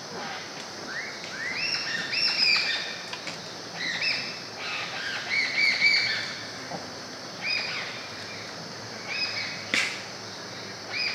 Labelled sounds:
Jungle Babbler (Argya striata)
- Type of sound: call